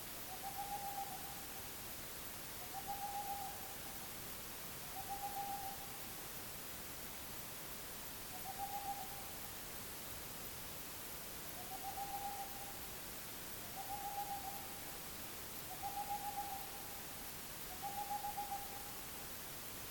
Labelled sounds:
Boreal Owl (Aegolius funereus)
- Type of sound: song